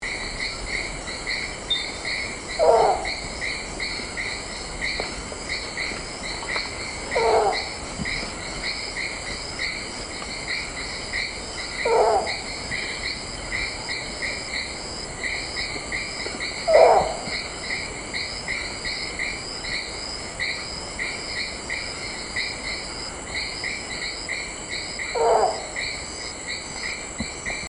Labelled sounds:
Zigzag Heron (Zebrilus undulatus)
- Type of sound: song
- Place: Rio Cristalino, Alta Floresta, Mato Grosso, Brazil
- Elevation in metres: 260
- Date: 2018-10-18 17:30
- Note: About 30ft away in igapo forest. Same individual as XC439331